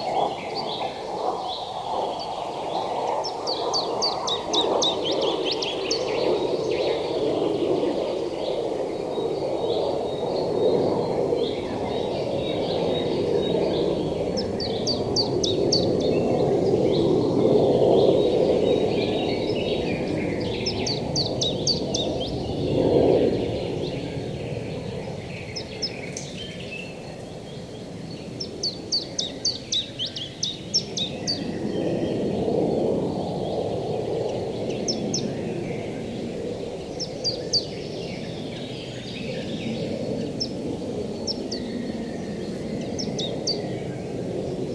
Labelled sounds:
Common Chiffchaff (Phylloscopus collybita)